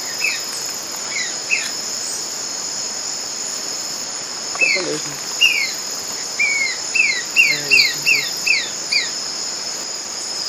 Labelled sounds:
Sibilant Sirystes (Sirystes sibilator)
- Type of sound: song
- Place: Nerópolis, Goiás-Fundação Paulo de Tarso, Brazil
- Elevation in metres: 850
- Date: 2021-05-27 16:37